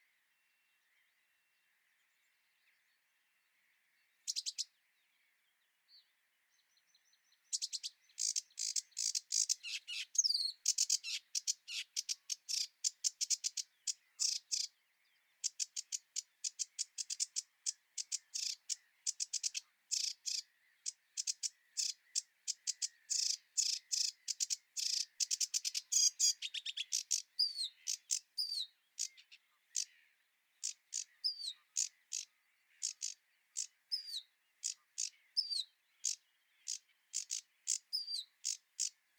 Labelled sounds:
Sedge Warbler (Acrocephalus schoenobaenus)
- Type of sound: song
- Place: Bernissart, Hainaut, Wallonie, Belgium
- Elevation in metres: 20
- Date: 2017-04-04 07:00